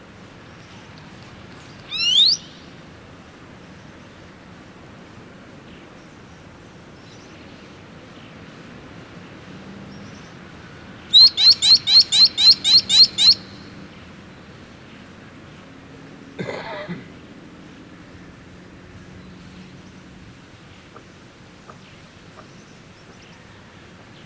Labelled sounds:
Great-tailed Grackle (Quiscalus mexicanus)